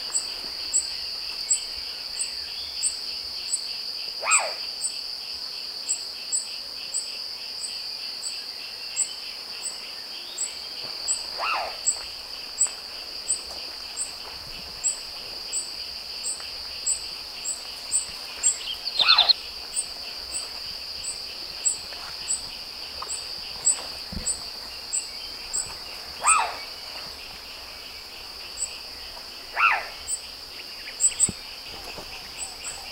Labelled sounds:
Bannerman's Turaco (Tauraco bannermani)
- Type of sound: alarm call